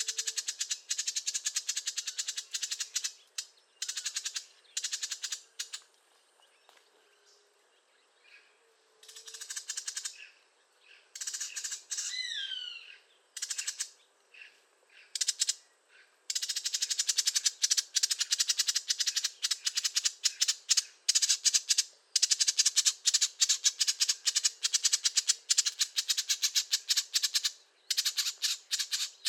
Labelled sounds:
Sinaloa Wren (Thryophilus sinaloa)